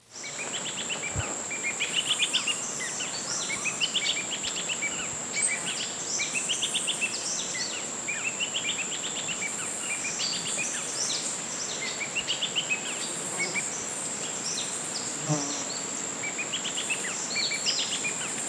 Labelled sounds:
Guianan Streaked Antwren (Myrmotherula surinamensis)
- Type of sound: song
- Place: Rio Grande area, Bolivar, Venezuela
- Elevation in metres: 100
- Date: 2002-07-23 10:00
- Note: ID certainty 100%. (Archiv. tape 151 side B track 12 seq. A)